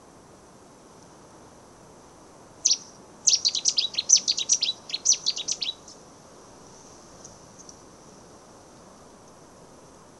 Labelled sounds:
Cetti's Warbler (Cettia cetti)
- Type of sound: song
- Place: Cahore Marsh, Ireland
- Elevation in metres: 0
- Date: 2022-04-23 19:00